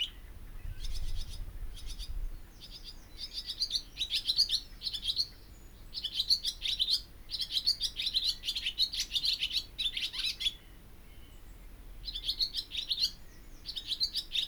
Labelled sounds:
Barn Swallow (Hirundo rustica)
- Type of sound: song